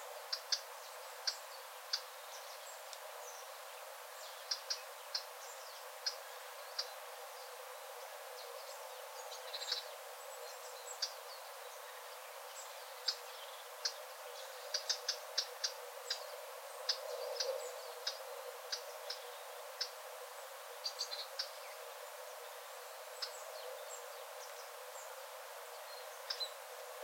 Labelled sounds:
Eurasian Blackcap (Sylvia atricapilla)
- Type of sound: alarm call